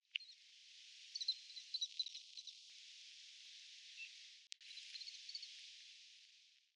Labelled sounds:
Red-footed Falcon (Falco vespertinus)
- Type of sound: call
- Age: juvenile
- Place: Vliegclub Haamstede (near Burgh-Haamstede), Schouwen-Duiveland, Zeeland, Netherlands
- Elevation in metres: 10
- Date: 2022-09-03 11:06